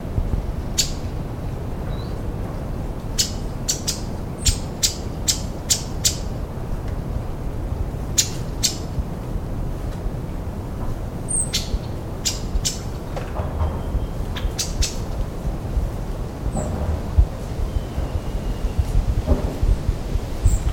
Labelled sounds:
Brown-headed Thrush (Turdus chrysolaus)
- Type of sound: alarm call, call
- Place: 德心宮, Taiwan
- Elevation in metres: 10
- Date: 2022-12-18 08:46